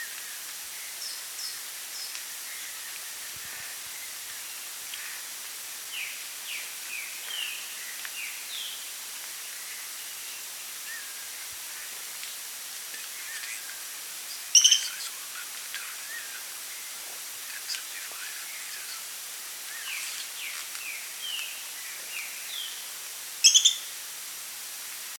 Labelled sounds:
Drab-breasted Bamboo Tyrant (Hemitriccus diops)